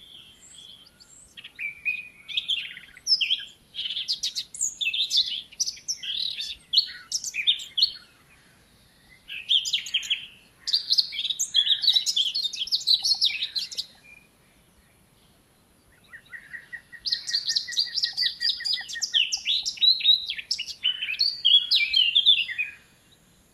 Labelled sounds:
Eurasian Blackcap (Sylvia atricapilla)
- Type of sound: song